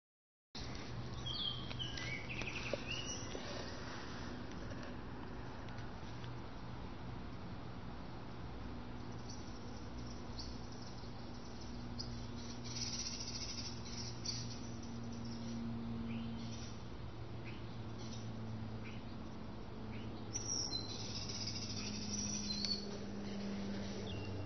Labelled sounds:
Baltimore Oriole (Icterus galbula)
- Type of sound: call, song
- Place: Toronto, Toronto, Ontario, Canada
- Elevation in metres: 90
- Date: 2013-05-31 10:00
- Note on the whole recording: The bird sound is at these times: 00:21 and from 00:24 to 00:26. I have another recording here where it is just the first two notes. It sounds like a chickadee, but quicker and more powerful. It sings these two notes sometimes ten times and then comes with the warble. The two notes are sung at least five times in a row